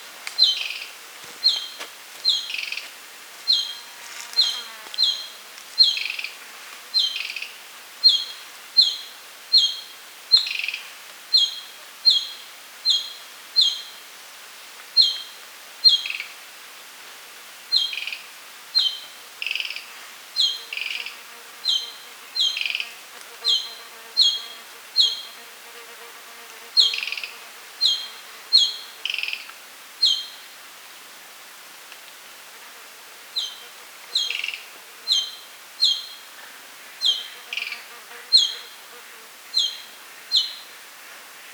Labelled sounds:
Mugimaki Flycatcher (Ficedula mugimaki)
- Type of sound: call